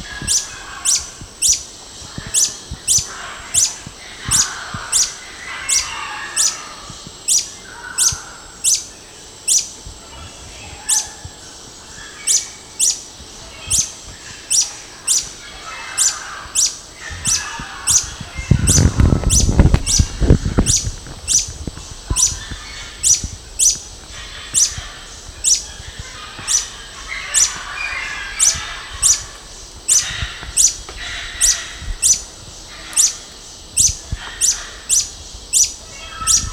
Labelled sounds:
Long-billed Hermit (Phaethornis longirostris)
- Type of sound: song